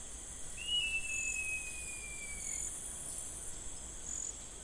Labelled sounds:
Great Jacamar (Jacamerops aureus)
- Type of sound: song
- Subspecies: ridgwayi
- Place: Close to Ramal do Pau Rosa, Manaus, Amazonas, Brazil
- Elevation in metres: 100
- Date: 2017-09-07 13:15